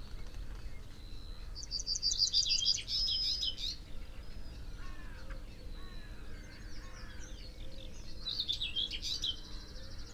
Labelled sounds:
Common Whitethroat (Curruca communis)
- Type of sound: song